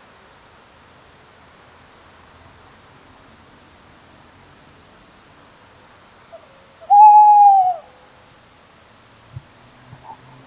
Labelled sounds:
Tawny Owl (Strix aluco)
- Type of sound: call